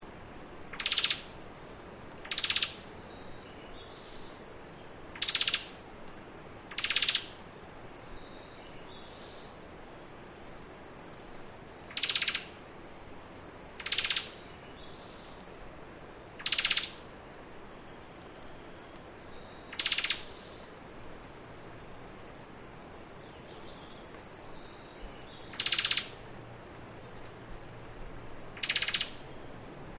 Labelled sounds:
Bay Wren (Cantorchilus nigricapillus)
- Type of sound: call
- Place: Mindo, Pichincha, Ecuador
- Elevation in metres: 1200
- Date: 2011-04-19 06:12
- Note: rattle calls - same individual and recording session as in XC118053